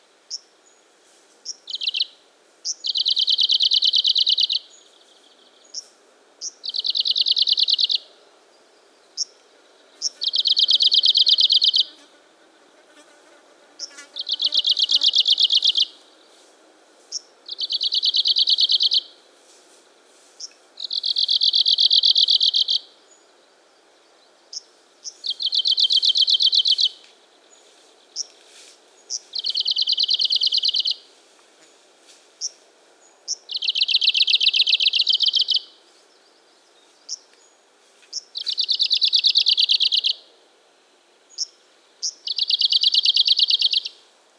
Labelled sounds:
Arctic Warbler (Phylloscopus borealis)
- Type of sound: song